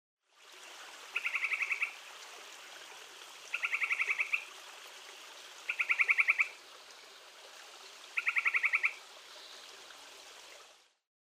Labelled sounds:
White-crowned Tapaculo (Scytalopus atratus)
- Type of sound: song
- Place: Reserva Natural Gaia, Ibagué, Tolima, Colombia
- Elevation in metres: 1400
- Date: 2017-06-06 11:00